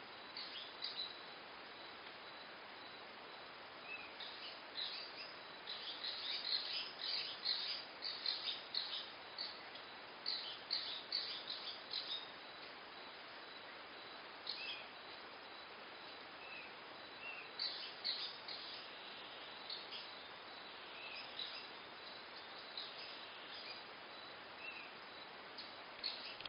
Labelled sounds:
Crested Ant Tanager (Habia cristata)
- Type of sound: flight call